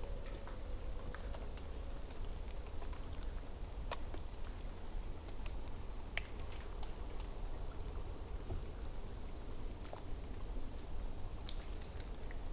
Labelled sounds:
Eurasian Eagle-Owl (Bubo bubo)
- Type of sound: song